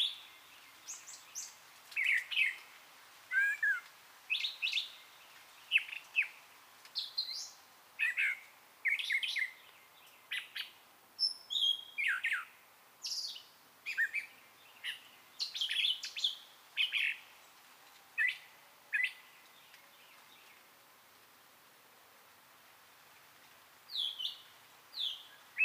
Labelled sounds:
Brown Thrasher (Toxostoma rufum)
- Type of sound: song